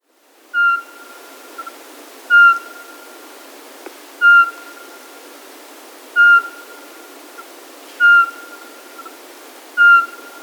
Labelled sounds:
Eurasian Pygmy Owl (Glaucidium passerinum)
- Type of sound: song
- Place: Gmina Suszec, pszczyński, śląskie, Poland
- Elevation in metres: 260
- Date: 2019-03-02 15:30